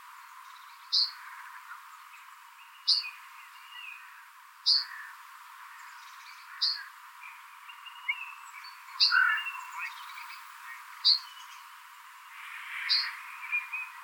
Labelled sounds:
Yellowhammer (Emberiza citrinella)